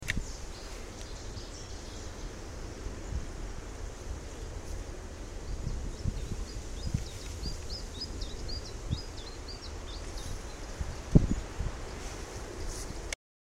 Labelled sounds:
Common Chiffchaff (Phylloscopus collybita)
- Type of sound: song
- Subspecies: tristis
- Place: El Baix Llobregat (near El Prat de Llobregat), Barcelona, Catalonia, Spain
- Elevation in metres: 0
- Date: 2011-04-22 09:30